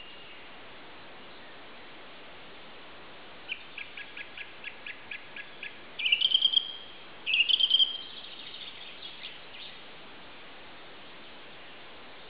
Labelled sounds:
Song Thrush (Turdus philomelos)